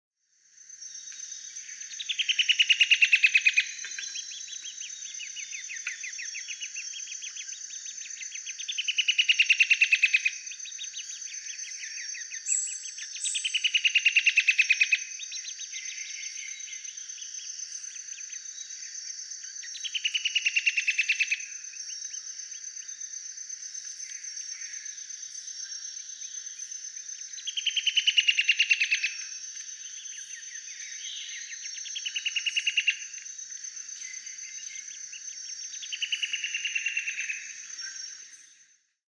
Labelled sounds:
White-flanked Antwren (Myrmotherula axillaris)
- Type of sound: call, song
- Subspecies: axillaris
- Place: Chocopot, Paramaribo outskirts, Suriname
- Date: 2014-03-08 08:00